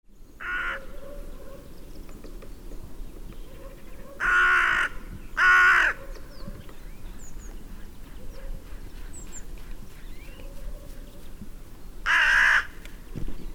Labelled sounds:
Hooded Crow (Corvus cornix)
- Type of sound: Call
- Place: Middle Vistula, Łomianki, Warsaw, Poland
- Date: 2010-01-31 13:00